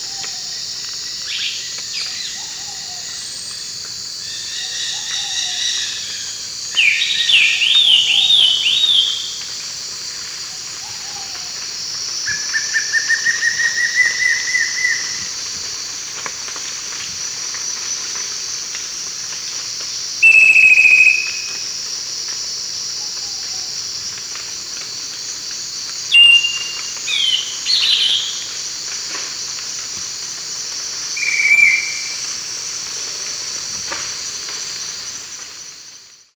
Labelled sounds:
Lawrence's Thrush (Turdus lawrencii)
- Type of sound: song